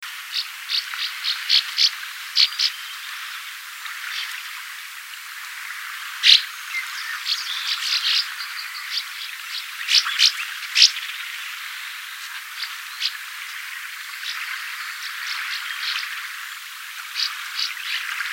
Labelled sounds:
Northern Rough-winged Swallow (Stelgidopteryx serripennis)
- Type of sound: call
- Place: Warrior Point Trail, Sauvie Island, Columbia County, Oregon, United States
- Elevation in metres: 10
- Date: 2020-05-24 10:16